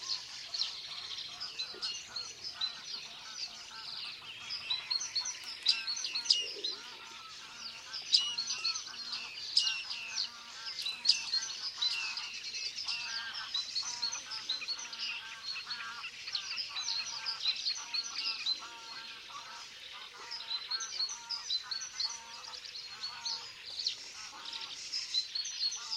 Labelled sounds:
Bearded Reedling (Panurus biarmicus)
- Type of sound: call